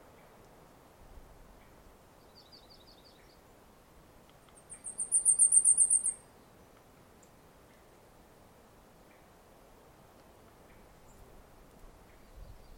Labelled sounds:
Blackpoll Warbler (Setophaga striata)
- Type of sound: song